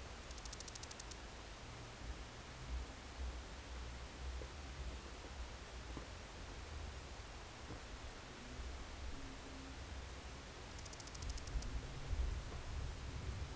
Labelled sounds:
Andros Bright Bush-cricket (Poecilimon klausgerhardi)
- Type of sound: calling song